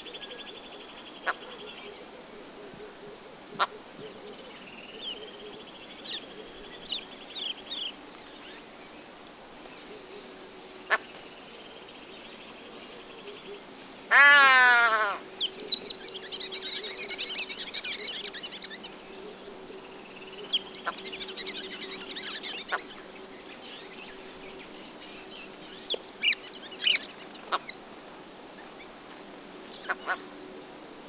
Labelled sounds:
White-bellied Go-away-bird (Crinifer leucogaster)
- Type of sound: call